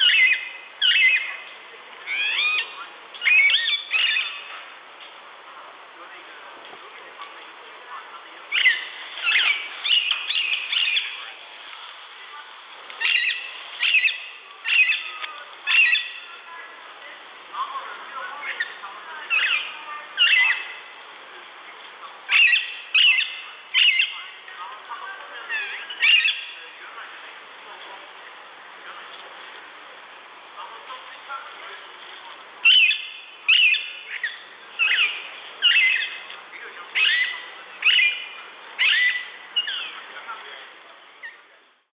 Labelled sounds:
Rose-ringed Parakeet (Psittacula krameri)
- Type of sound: call